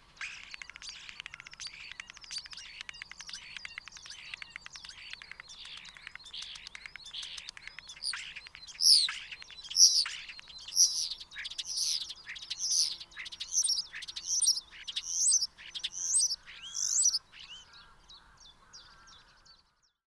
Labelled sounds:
Common Starling (Sturnus vulgaris)
- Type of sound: song